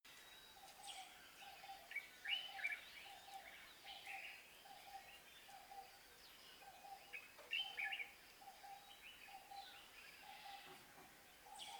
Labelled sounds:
Vinaceous Dove (Streptopelia vinacea)
- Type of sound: song
- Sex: male
- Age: adult
- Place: Mbam et Djerem National Park, WCS headquarters, Cameroon
- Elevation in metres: 850
- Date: 2019-03-13 06:00
- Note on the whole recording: Same male as XC530257, but some minutes later